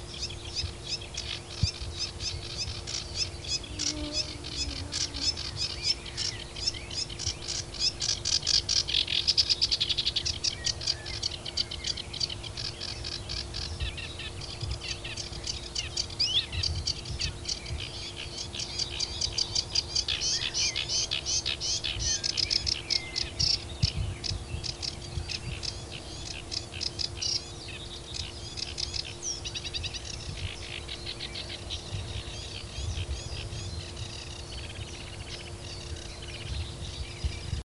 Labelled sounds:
Sedge Warbler (Acrocephalus schoenobaenus)
- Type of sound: song